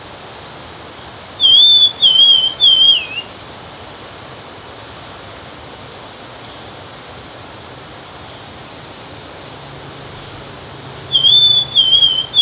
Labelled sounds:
Grey-headed Babbler (Stachyris poliocephala)
- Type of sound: song
- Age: adult
- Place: Peninsular Malaysia, Negeri Perak, Malaysia
- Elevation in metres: 120
- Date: 2020-09-21 08:00
- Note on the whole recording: These babblers are ‘undergrowth specialists’ and I had only glimpses. I head many calls and recorded some. The song comes in a number of variations - comprising 3 or 4 notes, lasting 2.5-3 seconds, and is repeated 7-10 seconds apart